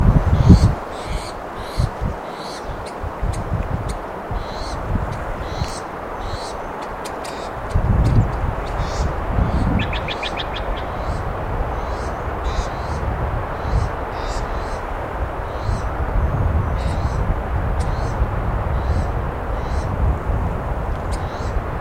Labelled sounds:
Warbling Vireo (Vireo gilvus)
- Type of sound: begging call
- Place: Buckhorn Campground, San Gabriel Mountains, Los Angeles County, California, United States
- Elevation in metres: 2000
- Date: 2017-08-12 14:57
- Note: Begging calls recorded at a distance of 3-5 meters. There were at least two HY birds and one adult in this group. Recorded in a mixed forest with white alder, white fir, incense cedar, Jeffrey pine, sugar pine, canyon live oak, a small number of black oaks, willows, Mexican elderberry, and montane chaparral. The birds were moving among alders when I recorded them. Equipment: Sony PCM-M10 recorder and a Sennheiser ME67 microphone. Edits: trimmed